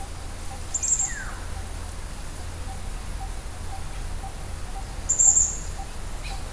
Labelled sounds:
Philippine Hanging Parrot (Loriculus philippensis)
- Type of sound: call
- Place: Siburan Penal Colony Sablayan Mindoro, Philippines
- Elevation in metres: 50
- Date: 2019-04-30 09:30
- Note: Bird not seen but call assumed as this species